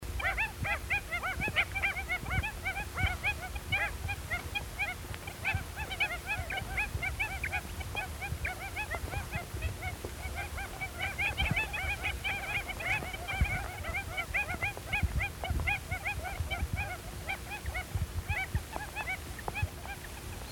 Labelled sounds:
White-backed Stilt (Himantopus melanurus)
- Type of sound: flight call
- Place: Jujuy: Laguna Larga, Argentina
- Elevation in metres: 3880
- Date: 2009-03-20
- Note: Tape ref. B 4-8